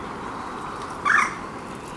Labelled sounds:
Common Moorhen (Gallinula chloropus)
- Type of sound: call
- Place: Santiago (near Tavira), Tavira, Faro, Portugal
- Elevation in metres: 10
- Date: 2019-02-07 18:12